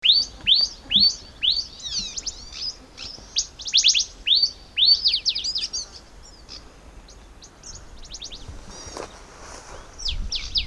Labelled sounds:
Wailing Cisticola (Cisticola lais)
- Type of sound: call
- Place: Iron Crown Tower, Haenertsburg, Limpopo, South Africa
- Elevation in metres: 2000
- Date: 2021-02-21 10:00